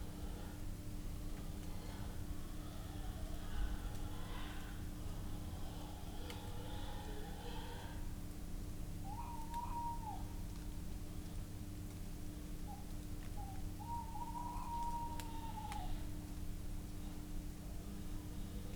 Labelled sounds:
Tawny Owl (Strix aluco)
- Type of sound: call